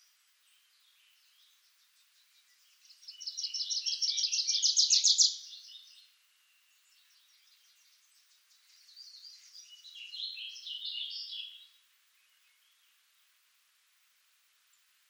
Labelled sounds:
Wilson's Warbler (Cardellina pusilla)
- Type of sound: song